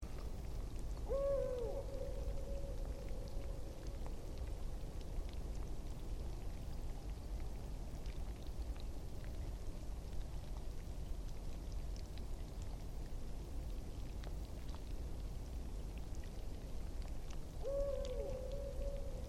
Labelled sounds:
Eurasian Eagle-Owl (Bubo bubo)
- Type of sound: song
- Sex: female
- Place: Uppland, Sweden
- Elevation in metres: 30
- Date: 1900-01-05 21:39
- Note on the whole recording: Member of the recording set Baltasars berguvsrevir